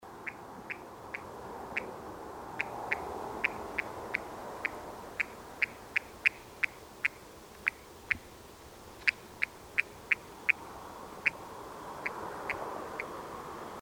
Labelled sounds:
European Nightjar (Caprimulgus europaeus)
- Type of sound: alarm call, flight call
- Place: Esparreguera, El baix Llobregat nord, Catalunya, Spain
- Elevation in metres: 170
- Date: 2023-07-24 21:00